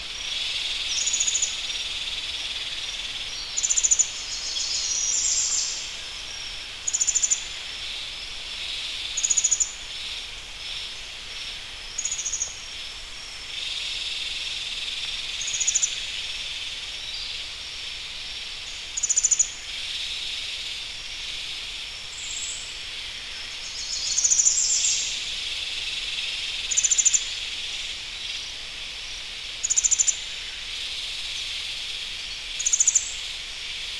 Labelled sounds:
Ferruginous Pygmy Owl (Glaucidium brasilianum)
- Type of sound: call
- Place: Sabana de Piedra - Santa Maria road, Monagas 800 -, Venezuela
- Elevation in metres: 1000
- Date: 2003-08-01 08:30